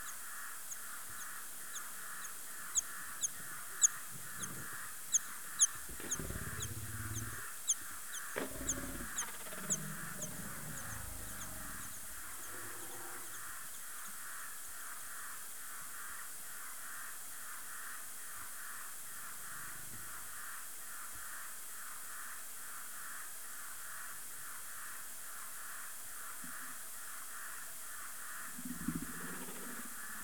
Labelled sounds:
Sooty Mustached Bat (Pteronotus quadridens)
- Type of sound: echolocation